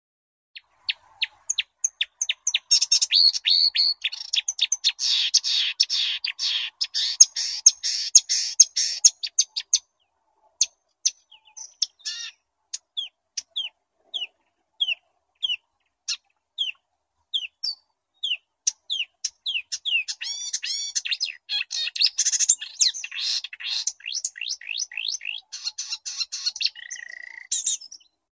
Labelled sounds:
Marsh Warbler (Acrocephalus palustris)
- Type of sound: song
- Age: adult
- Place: Säter Municipality, Dalarnas län, Sweden
- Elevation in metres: 120
- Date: 2019-06-14 23:00
- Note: LG G4 Smartphone. Some noise reduction, amplitude improved / Audition. In the same territory where Acrocephalus dumetorum nested in 2019, an Acrocephalus palustris sang, without disturbing the host couple the slightest. The nest of Acrocephalus dumetorum was found the very same day, just 10 meters away. The Acrocephalus palustris stayed for a long time in the same area, though unpaired